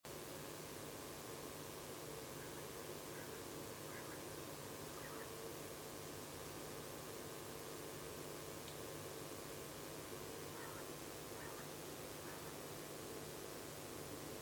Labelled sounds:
Common Quail (Coturnix coturnix)
- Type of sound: flight call
- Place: Amersfoort, Graaf Janlaan, Utrecht, Netherlands
- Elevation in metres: 10
- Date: 2019-05-07 02:31